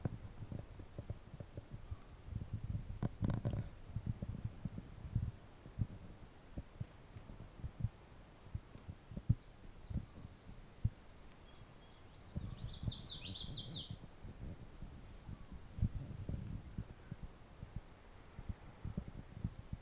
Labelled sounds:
Golden-crowned Kinglet (Regulus satrapa)
- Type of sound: call
- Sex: female, male
- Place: Seal Island, Yarmouth County, Nova Scotia, Canada
- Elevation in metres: 10
- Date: 2016-06-05 07:35
- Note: Recorded on Seal Island. Zoom H2n